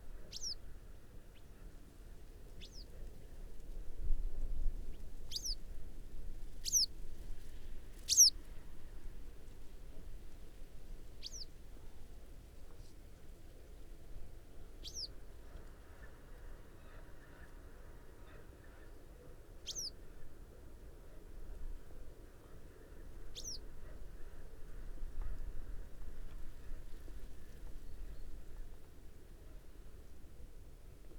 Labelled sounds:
Western Yellow Wagtail (Motacilla flava)